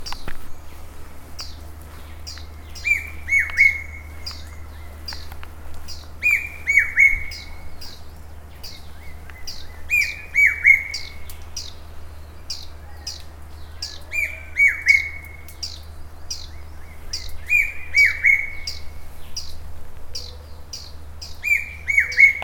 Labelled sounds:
Dark Hawk-Cuckoo (Hierococcyx bocki)
- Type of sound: song
- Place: Timpohan Gate Mt Kinabalu, Malaysia
- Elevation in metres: 1866
- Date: 2019-04-01 06:30